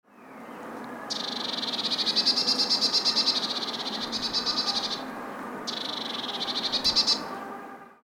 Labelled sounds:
Eurasian Blue Tit (Cyanistes caeruleus)
- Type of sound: alarm call
- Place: Wipstrik, Zwolle, Overijssel, Netherlands
- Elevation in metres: 0
- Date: 2012-04-10 10:30